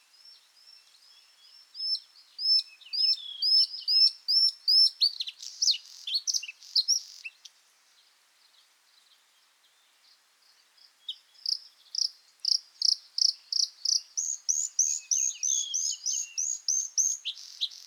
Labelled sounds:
Bluethroat (Luscinia svecica)
- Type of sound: song